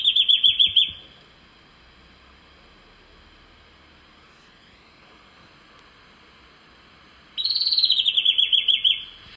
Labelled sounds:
Pale-throated Wren-Babbler (Spelaeornis kinneari)
- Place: Lao Chải, Mù Cang Chải, Yên Bái, Vietnam
- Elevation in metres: 2200
- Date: 2020-11-20 17:30